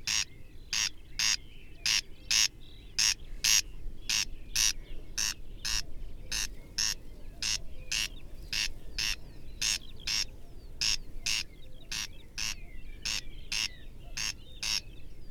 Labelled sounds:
Corn Crake (Crex crex)
- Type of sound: song